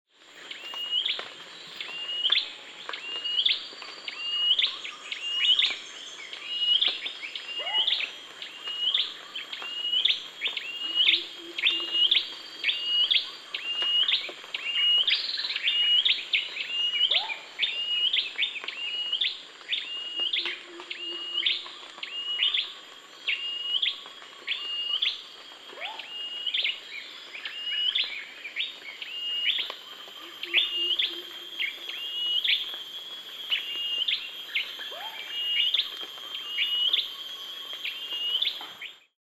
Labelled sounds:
Dark-necked Tailorbird (Orthotomus atrogularis)
- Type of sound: song
- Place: Klias Forest Reserve, Sabah, Borneo, Malaysia
- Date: 2017-02-01 06:30